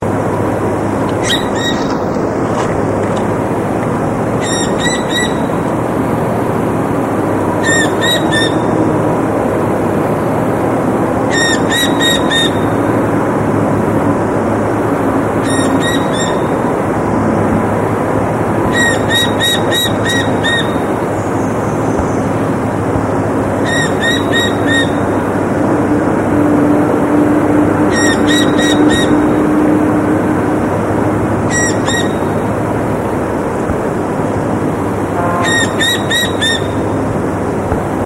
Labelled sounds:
Belford's Melidectes (Melidectes belfordi)
- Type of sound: song
- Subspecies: joiceyi
- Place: Tembagapura, Freeport, Papua, Indonesia
- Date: 2002-04-15 09:45